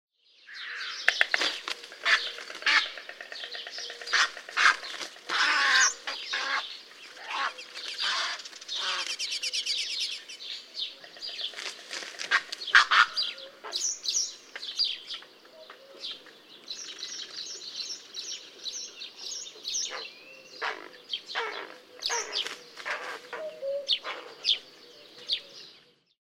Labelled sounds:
Grey Heron (Ardea cinerea)
- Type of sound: call
- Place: São João Baptista, Castelo de Vide, Portalegre, Portugal
- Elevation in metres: 320
- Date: 2018-05-07 11:30